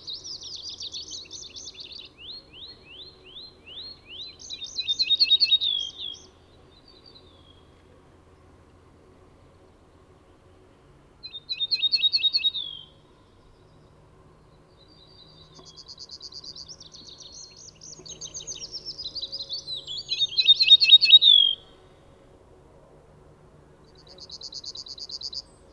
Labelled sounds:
Ortolan Bunting (Emberiza hortulana)